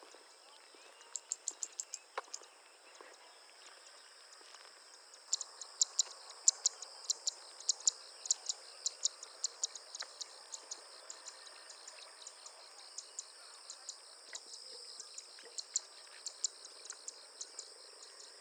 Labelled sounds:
Zitting Cisticola (Cisticola juncidis)
- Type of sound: song
- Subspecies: tinnabulans
- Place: Shandao Village, near Jianfeng Zhen, Hainan, China
- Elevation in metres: 30
- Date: 2018-03-23 08:30
- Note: In area of vegetable fields. High pass filter at 500Hz